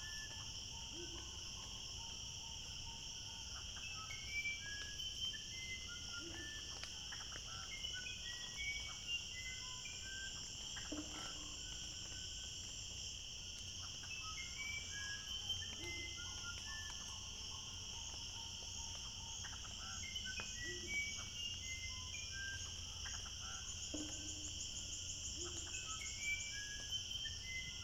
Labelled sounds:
Musician Wren (Cyphorhinus arada)
- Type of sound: song